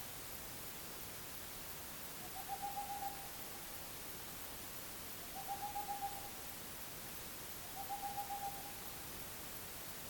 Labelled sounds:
Boreal Owl (Aegolius funereus)